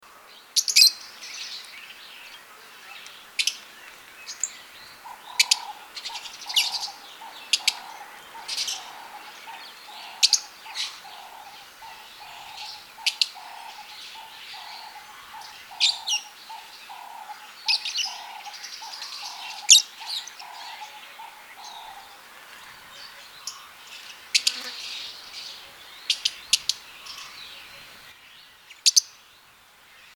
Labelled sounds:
Fischer's Lovebird (Agapornis fischeri)
- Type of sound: call
- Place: Ndutu Safari Lodge, Ngorongoro, Arusha Region, Tanzania
- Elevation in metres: 1600
- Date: 2017-11-03 07:23